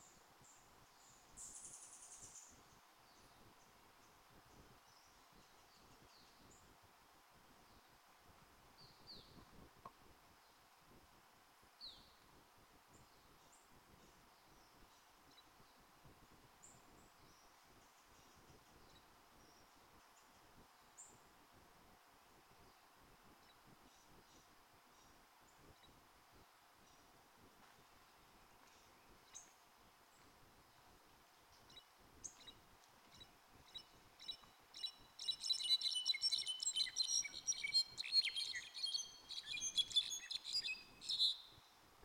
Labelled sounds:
Brown-backed Solitaire (Myadestes occidentalis)